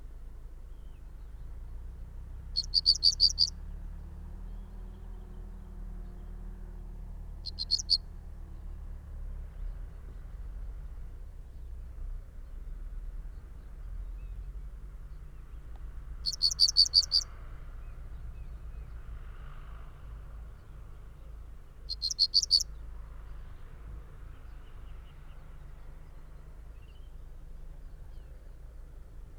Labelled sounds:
Yellowhammer (Emberiza citrinella)
- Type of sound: call, song
- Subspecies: citrinella
- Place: Ryedale District (near Helperthorpe), North Yorkshire, England, United Kingdom
- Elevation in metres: 80
- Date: 2023-02-05 06:55